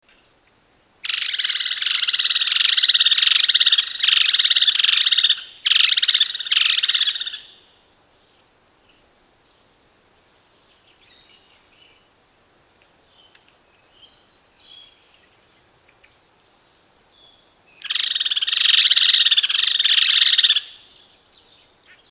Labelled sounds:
Woodland Kingfisher (Halcyon senegalensis)
- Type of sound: song
- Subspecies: senegalensis
- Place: Bishangari, Lake Langano, Ethiopia
- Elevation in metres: 1600
- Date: 2014-12-28 17:00
- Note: song? from a pair of birds interacting over a small stream through primary forest